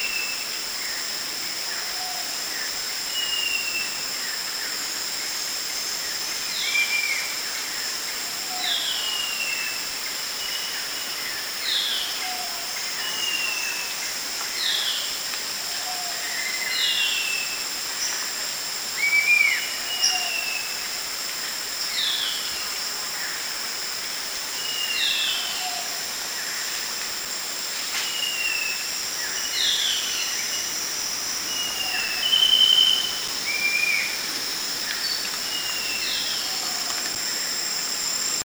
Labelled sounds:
Tawny-crowned Greenlet (Tunchiornis ochraceiceps)
- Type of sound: song